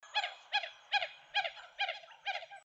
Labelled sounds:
Red-gartered Coot (Fulica armillata)
- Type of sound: song
- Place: San Pedro de la Paz, Concepcion, Región Metropolitana, Chile
- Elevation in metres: 10
- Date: 2013-08-15 11:00